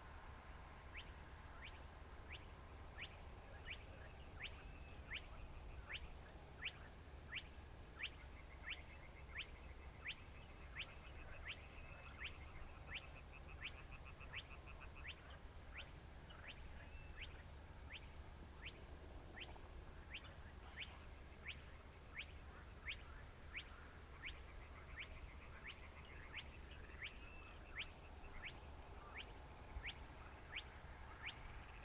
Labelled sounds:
Spotted Crake (Porzana porzana)
- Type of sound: song